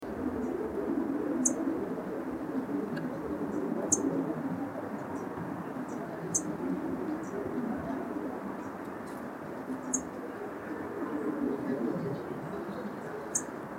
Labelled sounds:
Orange-crowned Warbler (Leiothlypis celata)
- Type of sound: call
- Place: Tucson, Pima County, Arizona, United States
- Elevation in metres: 700
- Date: 2018-01-04 10:00
- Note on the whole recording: Urban wetlands, reclaimed water. Very reedy with cattails. The warbler called very steadily as it foraged 2.5 meters away in a small cottonwood sapling